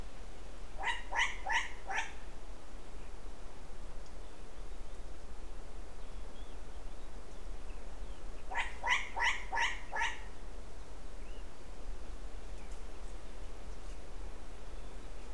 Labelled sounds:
Long-eared Owl (Asio otus)
- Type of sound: call
- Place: Great Britain (near Edale), Derbyshire, England, United Kingdom
- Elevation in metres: 360
- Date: 2021-06-23 03:00